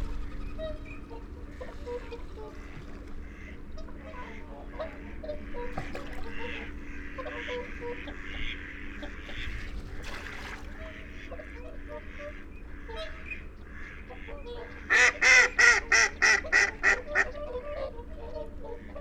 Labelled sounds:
Whooper Swan (Cygnus cygnus)